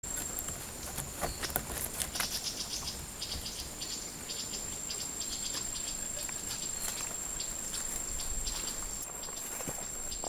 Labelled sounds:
Common Redstart (Phoenicurus phoenicurus)
- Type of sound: alarm call
- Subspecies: samamisicus
- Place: Abchasia, Pizunda, Georgia
- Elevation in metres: 80
- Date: 2014-08-20 16:30